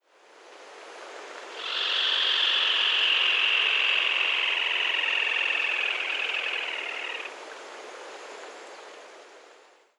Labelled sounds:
White-throated Crake (Laterallus albigularis)
- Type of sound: song
- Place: Provincia de Puntarenas; road to Playa Linda, Costa Rica
- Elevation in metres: 0
- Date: 2016-11-29 06:00